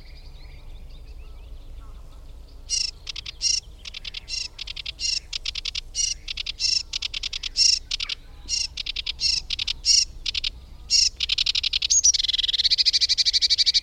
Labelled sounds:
Sedge Warbler (Acrocephalus schoenobaenus)
- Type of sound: song